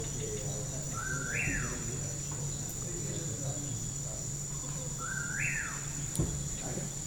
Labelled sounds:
Pauraque (Nyctidromus albicollis)
- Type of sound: song
- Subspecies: albicollis
- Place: Laguna Del Lagarto, Costa Rica
- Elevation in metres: 50
- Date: 2022-04-13 07:00